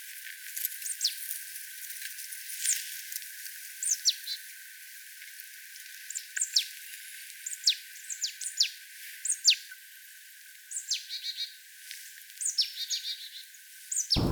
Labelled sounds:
Marsh Tit (Poecile palustris)
- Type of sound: call